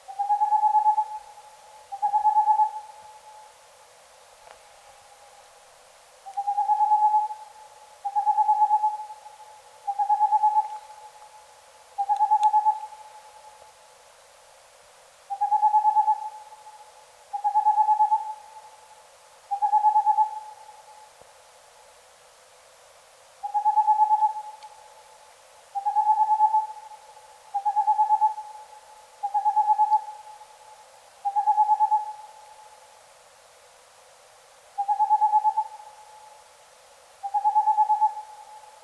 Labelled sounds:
Boreal Owl (Aegolius funereus)
- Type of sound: song